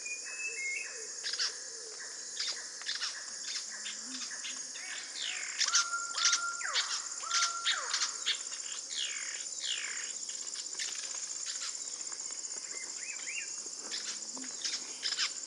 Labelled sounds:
Rusty Mouse-warbler (Origma murina)
- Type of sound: song